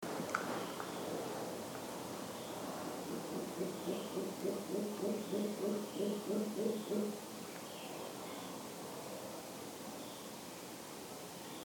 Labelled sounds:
Speckled Pigeon (Columba guinea)
- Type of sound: song
- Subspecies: phaeonota
- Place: Benfontijn Gamereserve, Lejweleputswa, Free State, South Africa
- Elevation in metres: 1200
- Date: 2013-01-05 05:30